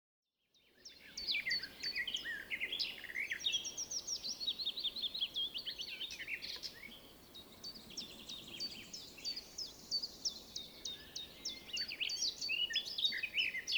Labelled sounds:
Garden Warbler (Sylvia borin)
- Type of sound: song
- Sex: male
- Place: Rotlia Stange, County of Hedmark, Norway
- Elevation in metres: 150
- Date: 2014-05-20 12:30